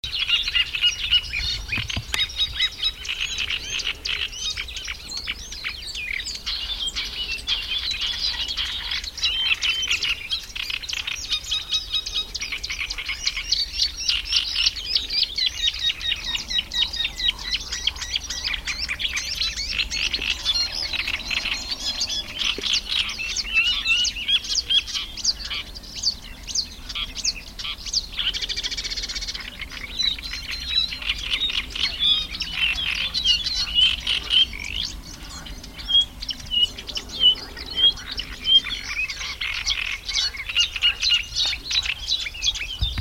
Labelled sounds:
Marsh Warbler (Acrocephalus palustris)
- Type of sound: song
- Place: Somogysárd, Kaposvári, Somogy County, Hungary
- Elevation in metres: 50
- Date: 2017-06-03 07:00
- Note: from reed